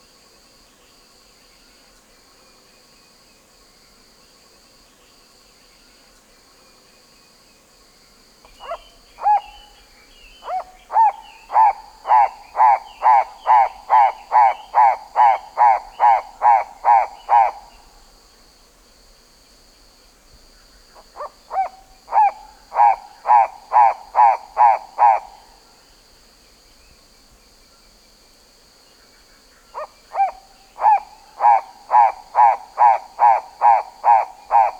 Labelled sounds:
Fischer's Turaco (Tauraco fischeri)
- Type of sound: song
- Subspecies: zanzibaricus
- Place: Unguja Ukuu (western part of Jozani NP_rarely visited_includes birds from just outside the forest), Tanzania
- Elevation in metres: 35
- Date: 2021-01-24 07:53